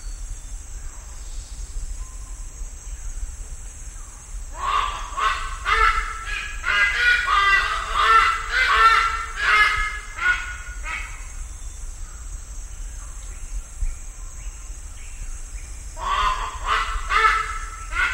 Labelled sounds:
Black-billed Brushturkey (Talegalla fuscirostris)
- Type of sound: song